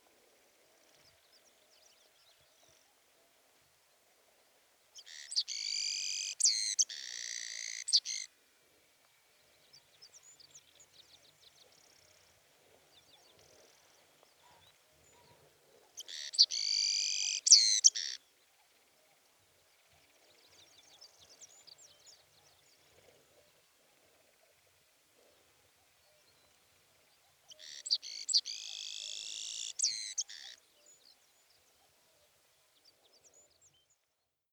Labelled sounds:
Pechora Pipit (Anthus gustavi)
- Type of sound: song